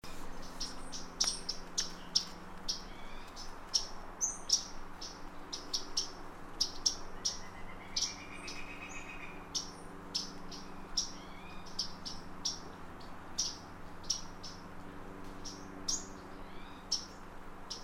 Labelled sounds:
Myrtle Warbler (Setophaga coronata)
- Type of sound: call, flight call
- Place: Swan Lake, Victoria, Vancouver Island, BC, Canada
- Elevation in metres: 30
- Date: 2012-09-27 09:56